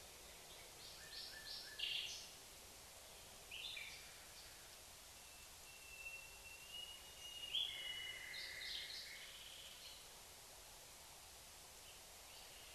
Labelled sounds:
Common Nightingale (Luscinia megarhynchos)
- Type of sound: song